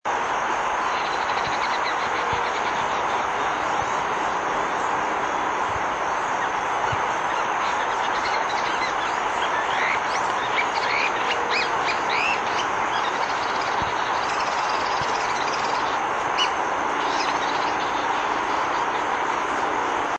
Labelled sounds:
Three-toed Jacamar (Jacamaralcyon tridactyla)
- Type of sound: call
- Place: Carmo - RJ, Brazil
- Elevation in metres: 400
- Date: 2007-01-07 09:30